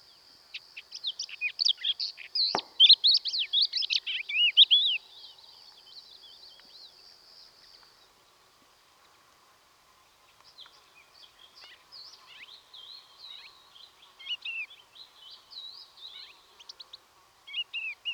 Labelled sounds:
Thekla's Lark (Galerida theklae)
- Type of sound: song